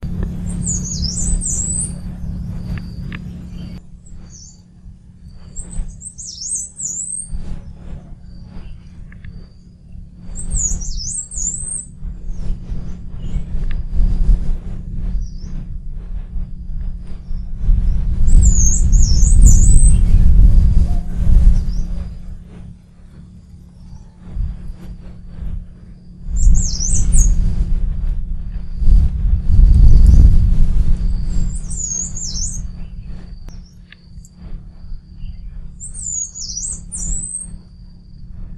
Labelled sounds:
Yellow-browed Warbler (Phylloscopus inornatus)
- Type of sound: song
- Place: Hanoi, Vietnam
- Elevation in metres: 20
- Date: 2015-04-04 10:30
- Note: Passage migrant or winter visitor